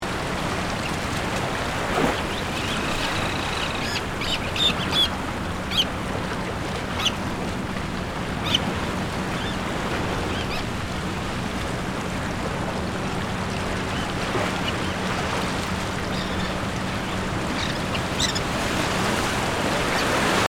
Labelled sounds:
Surfbird (Calidris virgata)
- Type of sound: call
- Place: North Jetty, Humboldt Bay, Humboldt Co., California, United States
- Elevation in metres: 0
- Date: 2009-01-14 14:00
- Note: calls from an agonistic encounter between individulas in a flock